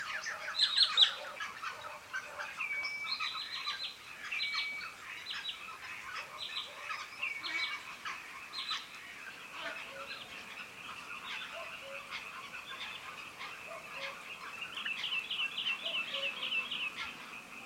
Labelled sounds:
Wood Sandpiper (Tringa glareola)
- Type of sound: call
- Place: Saint-Jean-le-Thomas, Manche, Normandie, France
- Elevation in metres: 10
- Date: 2022-05-03 22:30